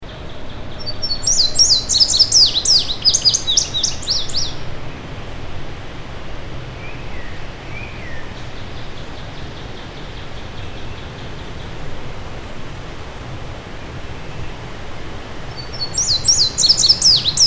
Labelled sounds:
Indigo Bunting (Passerina cyanea)
- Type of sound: song
- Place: Overland Park Arboretum & Botanical Gardens, Johnson County, Kansas, United States
- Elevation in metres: 300
- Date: 2017-05-15 11:24
- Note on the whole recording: Natural, typical song of bird along paved trail near main arboretum grounds